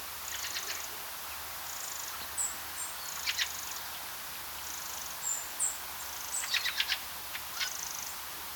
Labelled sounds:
Fieldfare (Turdus pilaris)
- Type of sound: flight call
- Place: Mala Mlaka, City of Zagreb, Croatia
- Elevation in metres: 110
- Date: 2022-11-27 09:45